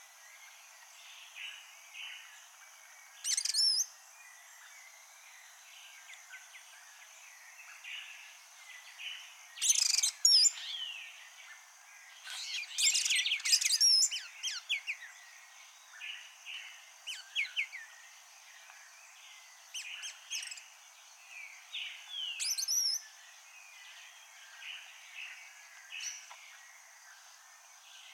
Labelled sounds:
Crested Becard (Pachyramphus validus)
- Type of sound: song